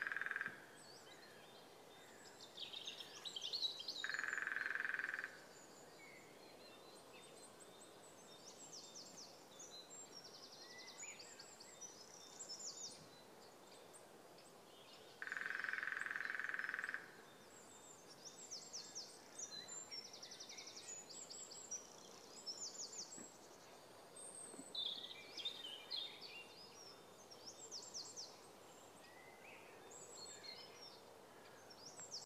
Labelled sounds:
Lesser Spotted Woodpecker (Dryobates minor)
- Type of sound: drumming